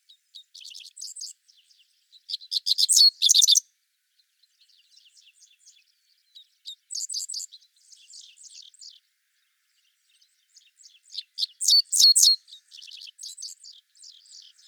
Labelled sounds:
Dickcissel (Spiza americana)
- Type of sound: song